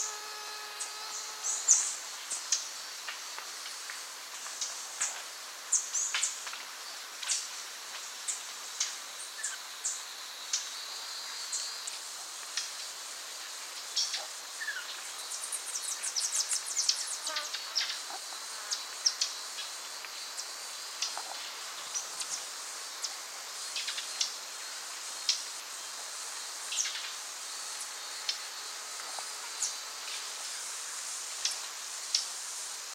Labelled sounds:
Yellow-backed Tanager (Hemithraupis flavicollis)
- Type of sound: call